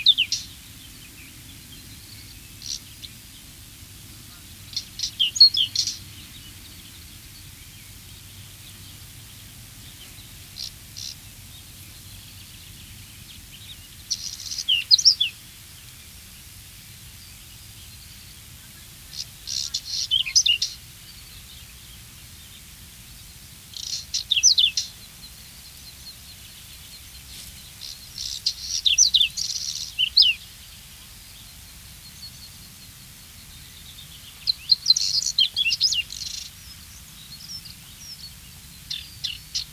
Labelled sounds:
Whinchat (Saxicola rubetra)
- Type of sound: song